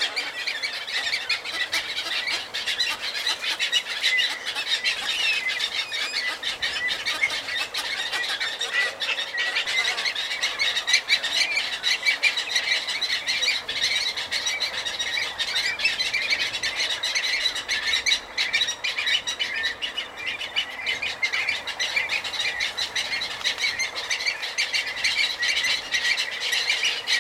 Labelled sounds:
Western Cattle Egret (Bubulcus ibis)
- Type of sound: begging call